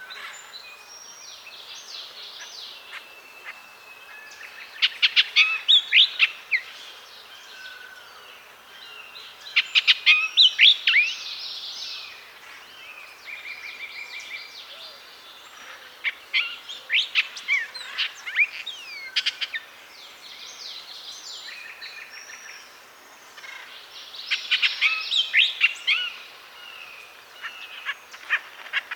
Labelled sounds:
Bullock's Oriole (Icterus bullockii)